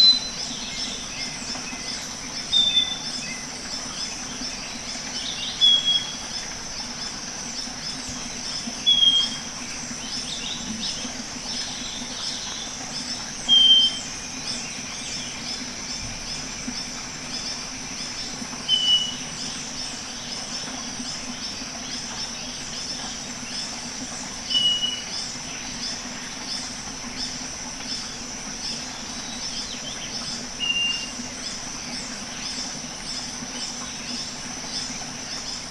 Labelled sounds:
Southern Nightingale-Wren (Microcerculus marginatus)
- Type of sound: song